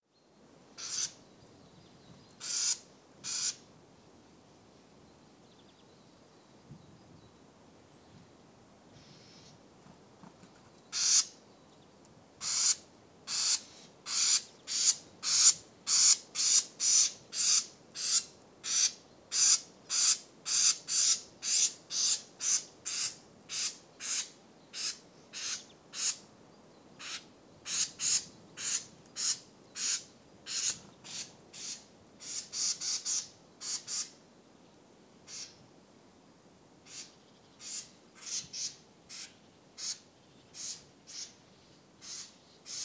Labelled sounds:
Krüper's Nuthatch (Sitta krueperi)
- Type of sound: alarm call
- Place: Pozantı, Adana, Turkey
- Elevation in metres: 1700
- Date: 2020-12-17 10:30
- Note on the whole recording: Alarming at my microphone. d-100 + em172 stereo clippy